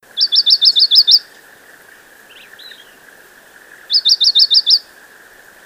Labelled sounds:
Jamaican Vireo (Vireo modestus)
- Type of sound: song
- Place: Silver Hill Gap, St. Andrew, Jamaica
- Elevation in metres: 1050
- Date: 2010-04-14 05:57